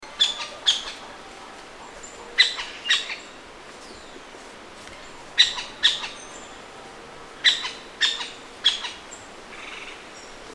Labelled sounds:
Golden-cheeked Woodpecker (Melanerpes chrysogenys)
- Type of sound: call
- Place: La Bajada, San Blas, Nayarit, Mexico
- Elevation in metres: 280
- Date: 2015-04-08 12:12